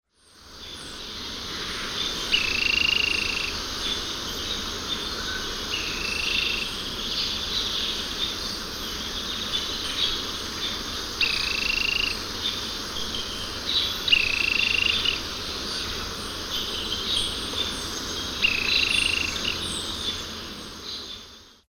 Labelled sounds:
Yellow Tyrannulet (Capsiempis flaveola)
- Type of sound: dawn song
- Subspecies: magnirostris
- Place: Santo Domingo: 'Tinalandia', Ecuador
- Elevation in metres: 800